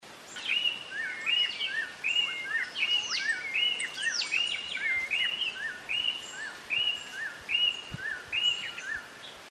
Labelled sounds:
Yellow-tailed Oriole (Icterus mesomelas)
- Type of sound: song
- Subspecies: taczanowskii
- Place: Carretera Limón - La Victoria, Macará, Loja, Ecuador
- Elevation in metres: 950
- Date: 2011-11-17 17:30